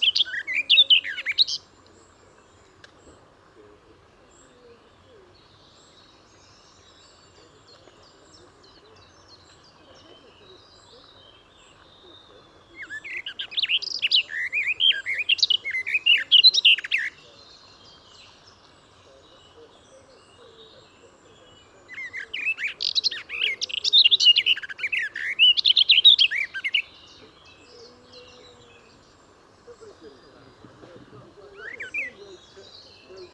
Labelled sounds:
Garden Warbler (Sylvia borin)
- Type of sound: song